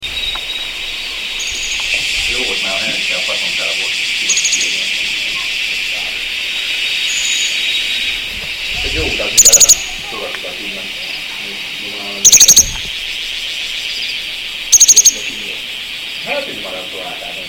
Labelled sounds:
Bukidnon Woodcock (Scolopax bukidnonensis)
- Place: Mount Kitanglad, Mindanao, Philippines
- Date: 2009-05-02 18:05
- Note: roding call, noisy Hungarian birders in background!